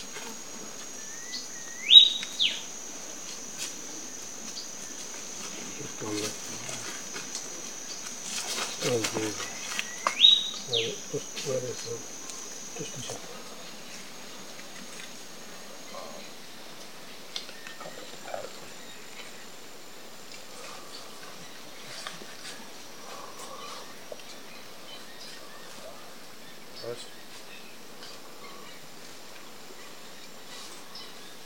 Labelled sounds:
Pale-bellied Mourner (Rhytipterna immunda)
- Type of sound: song